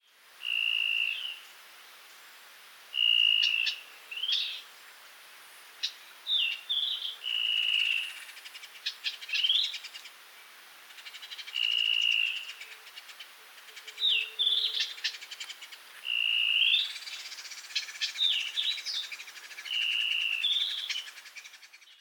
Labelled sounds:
Brubru (Nilaus afer)
- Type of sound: song
- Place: Lompoul, Louga Region, Senegal
- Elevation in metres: 20
- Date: 2019-12-01 08:00